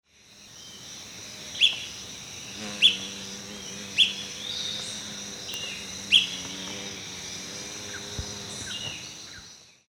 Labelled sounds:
Olive-chested Flycatcher (Myiophobus cryptoxanthus)
- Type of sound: call
- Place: Pastaza: chacra 7 km N Canelos, Ecuador
- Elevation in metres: 700
- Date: 1996-09-18 06:35